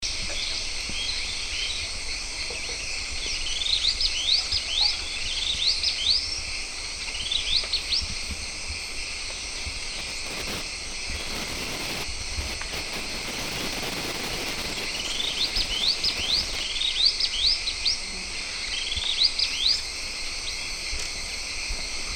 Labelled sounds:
White-throated Jacamar (Brachygalba albogularis)
- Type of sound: song
- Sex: female, male
- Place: Acre, Brazil
- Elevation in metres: 140
- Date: 2013-10-11 08:00